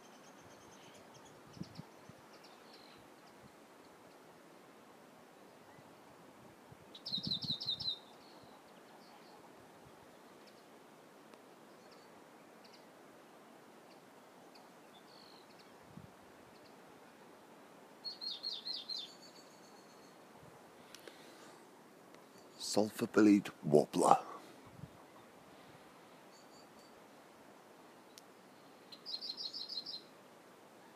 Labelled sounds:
Sulphur-bellied Warbler (Phylloscopus griseolus)
- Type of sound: song